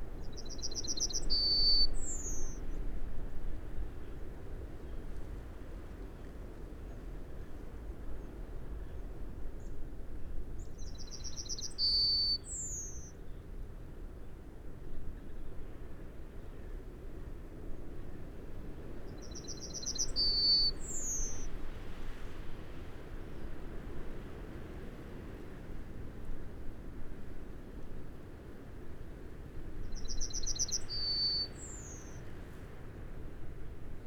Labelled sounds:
Yellowhammer (Emberiza citrinella)